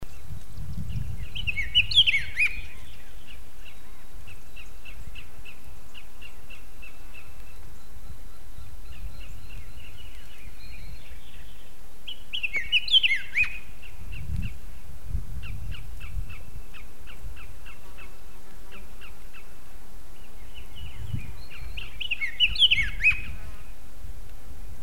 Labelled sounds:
Scott's Oriole (Icterus parisorum)
- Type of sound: song
- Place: Rio Comondu below San Miguel, Baja Sur, Mexico
- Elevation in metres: 100
- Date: 2007-03-16 18:00
- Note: GPS 25° 58.444’ 111° 55.115’